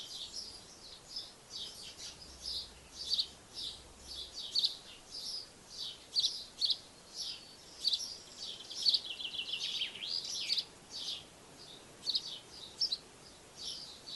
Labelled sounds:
House Sparrow (Passer domesticus)